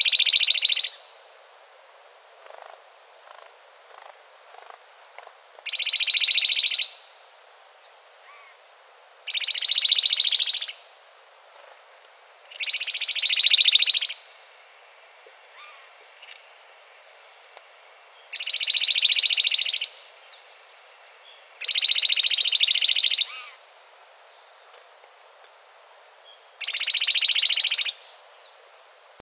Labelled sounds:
Juniper Titmouse (Baeolophus ridgwayi)
- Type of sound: song